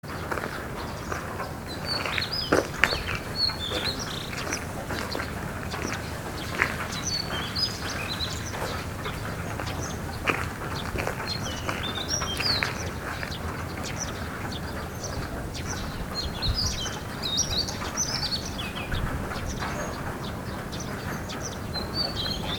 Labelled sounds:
Daurian Redstart (Phoenicurus auroreus)
- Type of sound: song
- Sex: male
- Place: Sibirtsevo, Chernigovskiy rayon, Primorskiy kray, Russian Federation
- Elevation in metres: 70
- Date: 2015-05-03 08:30